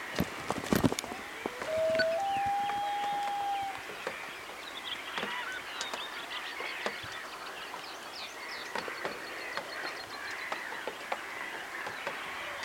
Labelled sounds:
Common Loon (Gavia immer)
- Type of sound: song
- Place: Southern Region, Iceland
- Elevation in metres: 100
- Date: 2020-06-24 09:00